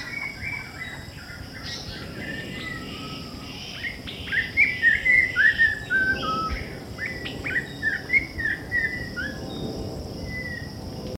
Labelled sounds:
Grey-headed Bristlebill (Bleda canicapillus)
- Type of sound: song